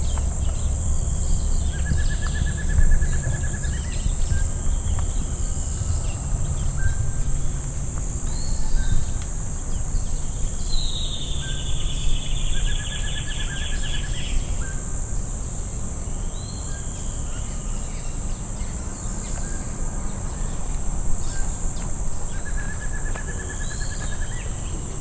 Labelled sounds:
Barred Antshrike (Thamnophilus doliatus)
- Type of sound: song
- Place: Old Gamboa Road, Panama Province, Panama
- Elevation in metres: 100
- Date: 2007-11-19